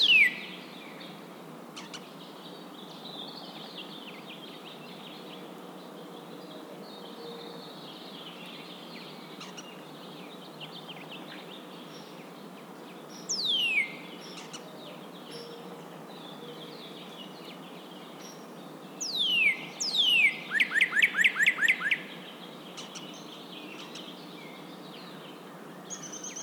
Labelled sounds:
Northern Cardinal (Cardinalis cardinalis)
- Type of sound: song